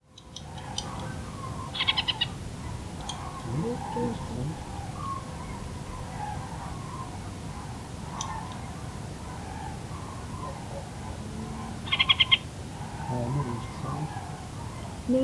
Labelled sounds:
Hen Harrier (Circus cyaneus)
- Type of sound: call, flight call
- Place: Hoya de Huesca/Plana de Uesca (near Alcalá de Gurrea), Huesca, Aragón, Spain
- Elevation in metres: 420
- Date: 2021-02-03 18:30